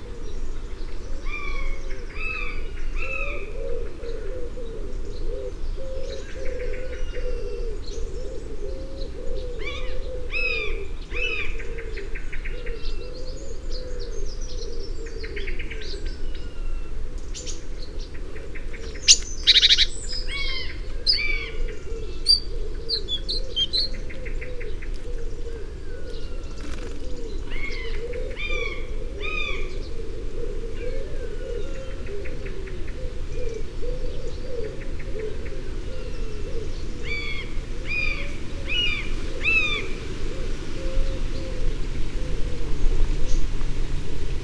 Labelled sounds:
Common Buzzard (Buteo buteo)
- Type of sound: call